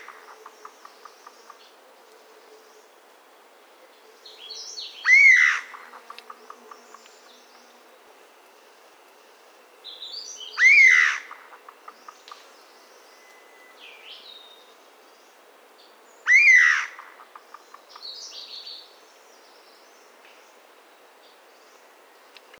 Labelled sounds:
Chinese Bamboo Partridge (Bambusicola thoracicus)